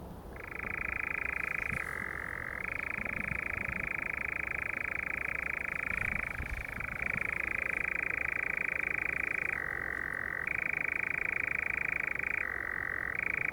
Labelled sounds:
European Nightjar (Caprimulgus europaeus)
- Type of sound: song
- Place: Rozendaal, Rozendaal, Gelderland, Netherlands
- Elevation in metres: 60
- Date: 2015-07-01 23:00